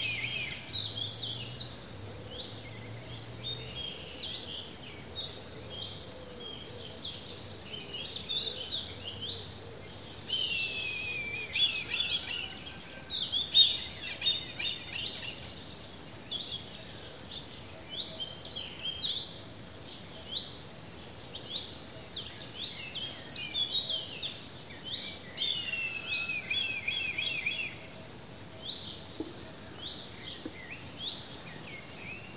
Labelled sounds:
Red Kite (Milvus milvus)
- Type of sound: call